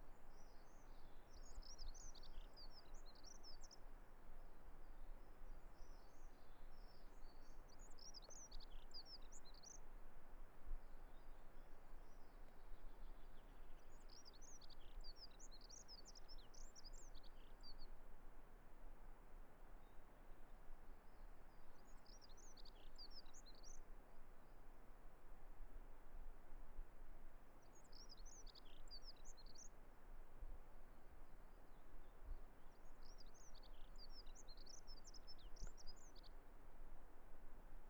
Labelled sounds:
Dunnock (Prunella modularis)
- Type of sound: song